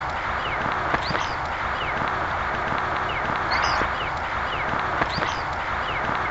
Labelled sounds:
Pale-breasted Spinetail (Synallaxis albescens)
- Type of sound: call
- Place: 16 km w Barquisimeto, Venezuela
- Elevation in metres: 650
- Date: 2011-04-17 07:00